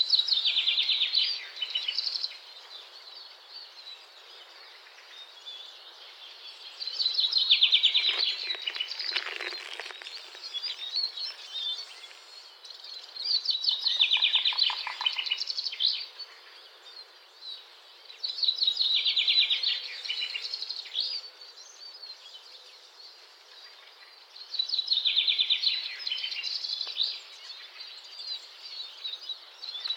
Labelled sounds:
Eurasian Siskin (Spinus spinus)